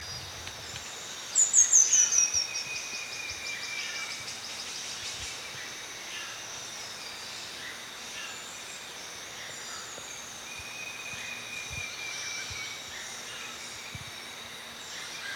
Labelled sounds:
Pin-tailed Manakin (Ilicura militaris)
- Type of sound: song
- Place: Boa Nova humid area, Bahia, Brazil
- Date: 2004-02-06 07:00
- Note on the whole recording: ID certainty 100%. (Archiv. tape 308 side B track 30 seq. A)